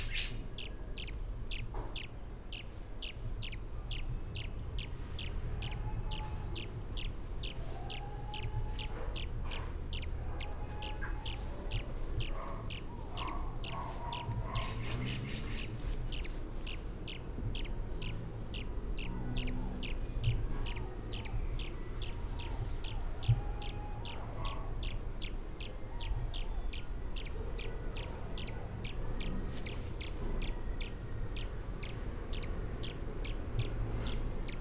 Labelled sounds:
Berylline Hummingbird (Saucerottia beryllina)
- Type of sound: alarm call